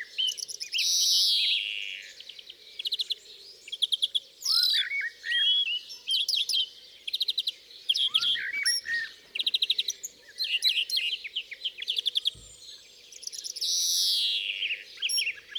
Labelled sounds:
European Greenfinch (Chloris chloris)